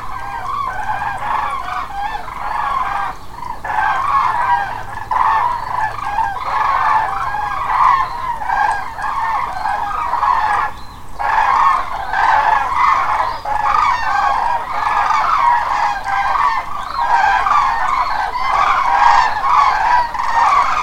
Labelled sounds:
Common Crane (Grus grus)